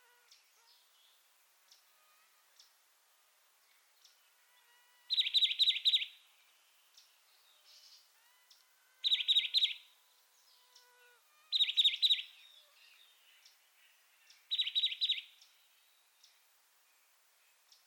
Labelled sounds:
Oak Titmouse (Baeolophus inornatus)
- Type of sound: song